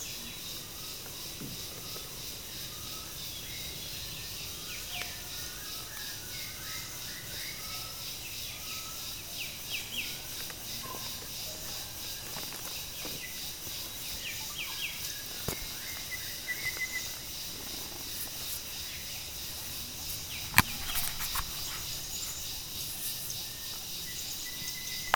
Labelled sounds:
Malayan Partridge (Arborophila campbelli)
- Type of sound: call